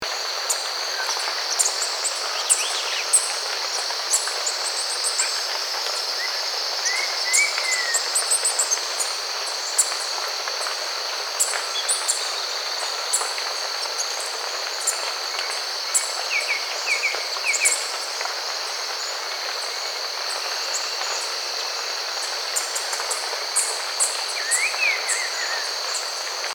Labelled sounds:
Opal-rumped Tanager (Tangara velia)
- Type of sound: call
- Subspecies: iridina
- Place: Yasuní Research Station, Parque Nacional Yasuní, Orellana, Ecuador
- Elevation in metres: 280
- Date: 2008-01-06 07:30